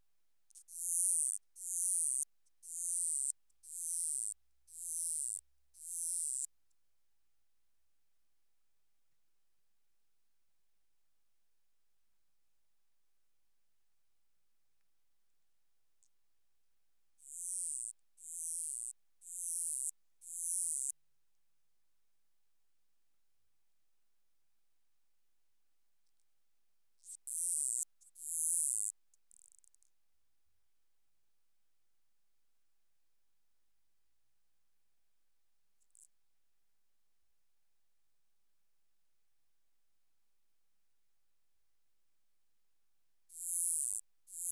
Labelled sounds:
Rough Saddle Bush-cricket (Uromenus rugosicollis)
- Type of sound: calling song